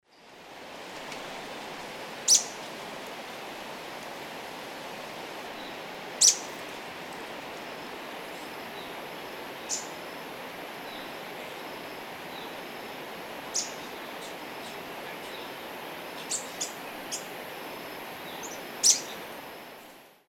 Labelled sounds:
Tawny-breasted Myiobius (Myiobius villosus)
- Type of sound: call
- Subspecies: clarus
- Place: Napo: Entrance to Narupa Reserve, Loreto road, Ecuador
- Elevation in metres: 1145